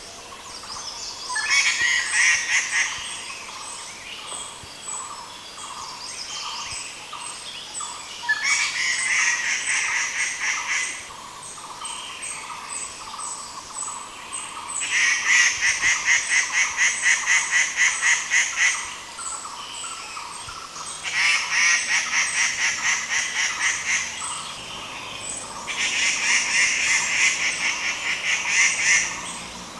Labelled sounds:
Grey Treepie (Dendrocitta formosae)
- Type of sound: call
- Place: Chiang Mai, Amphoe Mueang Chiang Mai, Chang Wat Chiang Mai, Thailand
- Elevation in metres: 1100
- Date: 1986-01-22 13:30